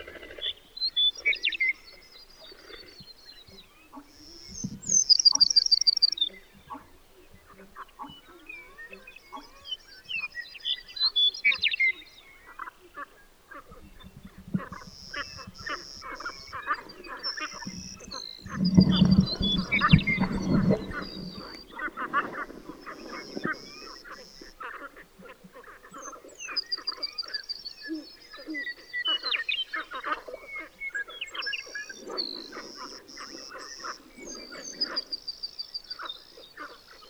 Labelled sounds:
Sharp-tailed Grouse (Tympanuchus phasianellus)
- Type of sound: lek display